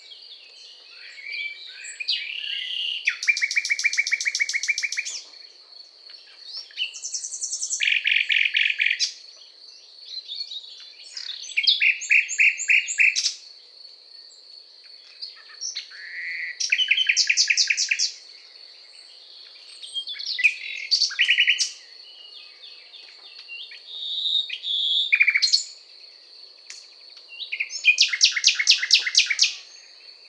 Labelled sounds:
Common Nightingale (Luscinia megarhynchos)
- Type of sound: song
- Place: Lusignac, Dordogne, Nouvelle-Aquitaine, France
- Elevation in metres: 90
- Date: 2021-05-08 21:18